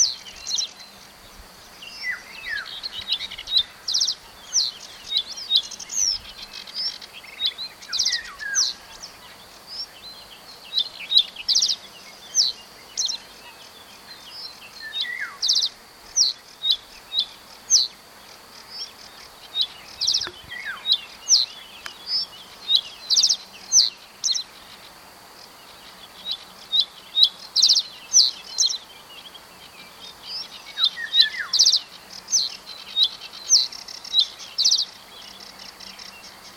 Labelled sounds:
Common Reed Bunting (Emberiza schoeniclus)
- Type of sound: song